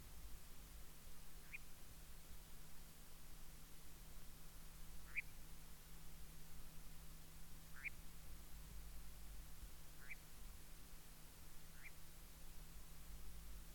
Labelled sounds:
European Nightjar (Caprimulgus europaeus)
- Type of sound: call, flight call
- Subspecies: europaeus
- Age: adult
- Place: Falkenberg, Halland County, Sweden
- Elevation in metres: 190
- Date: 2022-07-17 23:00